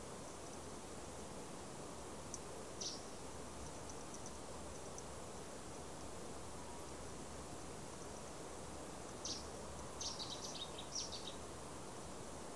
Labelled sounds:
Cetti's Warbler (Cettia cetti)
- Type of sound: song